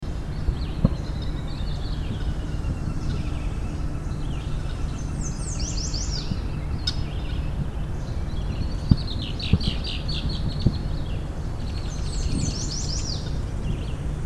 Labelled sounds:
Sora (Porzana carolina)
- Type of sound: call
- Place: Wood Buffalo (near Fort McMurray), Division No. 16, Alberta, Canada
- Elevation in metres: 260
- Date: 2013-06-14 06:30